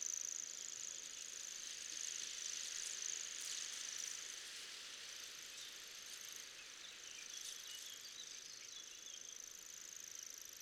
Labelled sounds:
Common Grasshopper Warbler (Locustella naevia)
- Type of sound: song